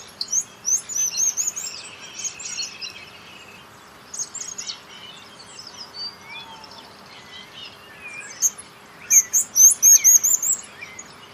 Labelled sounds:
Crowned Slaty Flycatcher (Griseotyrannus aurantioatrocristatus)
- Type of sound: song